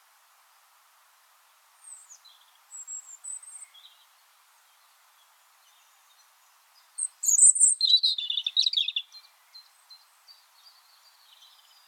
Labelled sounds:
European Robin (Erithacus rubecula)
- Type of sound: song